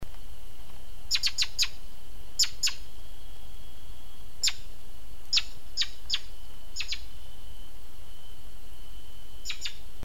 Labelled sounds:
Northern Mockingbird (Mimus polyglottos)
- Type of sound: call
- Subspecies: leucopterus
- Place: Punta Arena, Baja Sur, Mexico
- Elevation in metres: 10
- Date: 2007-03-21 05:55